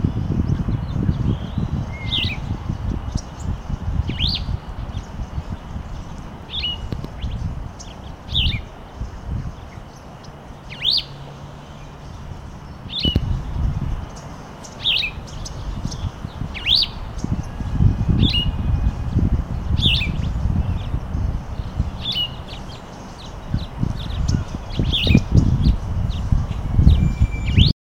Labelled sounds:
Cassin's Vireo (Vireo cassinii)
- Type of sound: song